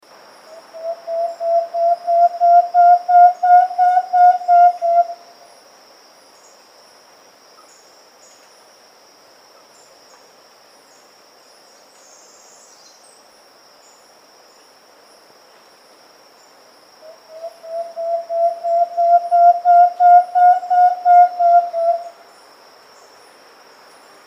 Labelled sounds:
Plain-backed Antpitta (Grallaria haplonota)
- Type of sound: song
- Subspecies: haplonota
- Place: Henri Pittier NP, Aragua, Venezuela
- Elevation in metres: 1100
- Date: 2009-02-26